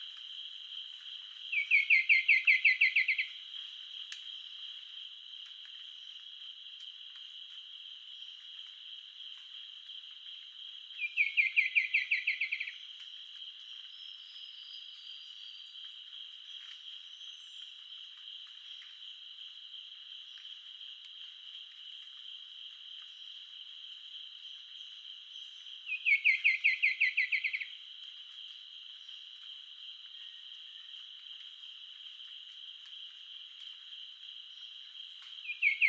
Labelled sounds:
Bicolored Antvireo (Dysithamnus occidentalis)
- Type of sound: song
- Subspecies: occidentalis
- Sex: male
- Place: PNN Tatamá - Cerro Montezuma, Colombia
- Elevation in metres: 1700
- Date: 2017-01-16 07:00